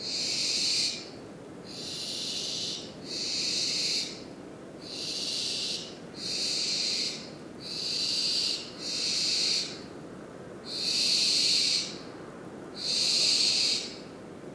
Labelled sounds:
Western Barn Owl (Tyto alba)